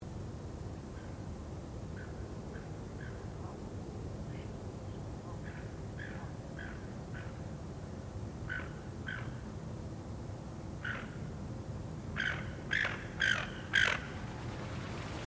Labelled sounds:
Tufted Duck (Aythya fuligula)
- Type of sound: call, flight call
- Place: Driel, Overbetuwe, Gelderland, Netherlands
- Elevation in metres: 10
- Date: 2020-05-07 03:30